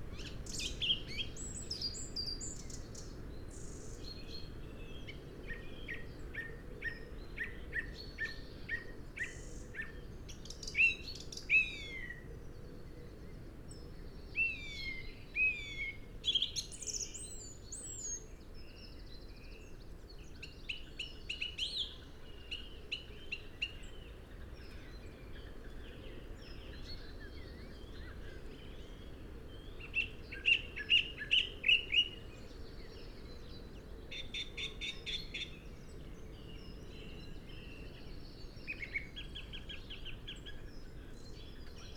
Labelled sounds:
Song Thrush (Turdus philomelos)
- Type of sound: song